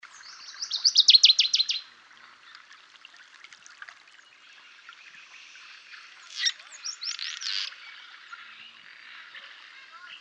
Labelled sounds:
Northern Waterthrush (Parkesia noveboracensis)
- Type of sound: song
- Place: Kougarok road, Nome, Alaska, United States
- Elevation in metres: 40
- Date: 2016-05-31 16:00